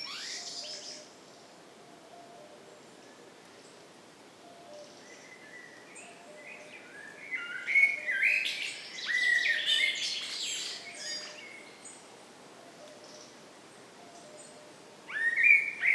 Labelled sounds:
Common Blackbird (Turdus merula)
- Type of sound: song